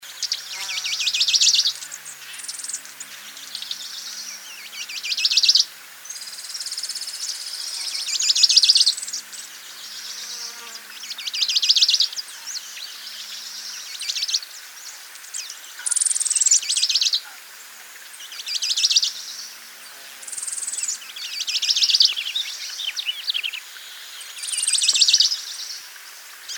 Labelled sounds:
Maquis Canastero (Asthenes heterura)
- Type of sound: song
- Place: Cuesta del Obispo, Salta, Argentina
- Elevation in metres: 2900
- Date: 2006-12-13 08:58
- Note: Song. Another individual can be heard in the background